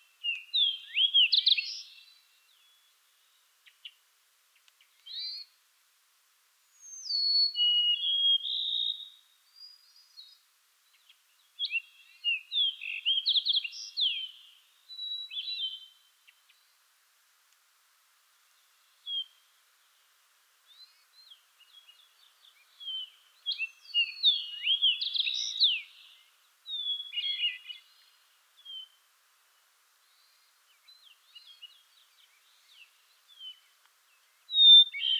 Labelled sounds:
Golden-crowned Sparrow (Zonotrichia atricapilla)
- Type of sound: song